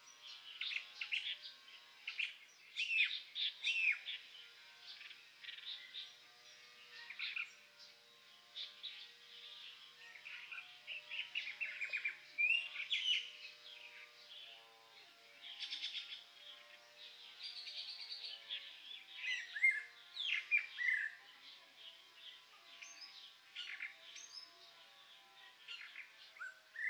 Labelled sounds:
Chinese Blackbird (Turdus mandarinus)
- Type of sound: song